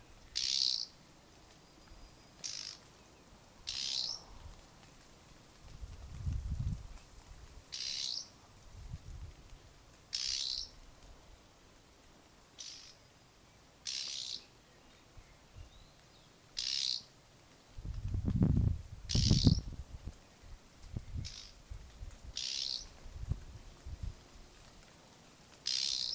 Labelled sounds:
Blyth's Reed Warbler (Acrocephalus dumetorum)
- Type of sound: alarm call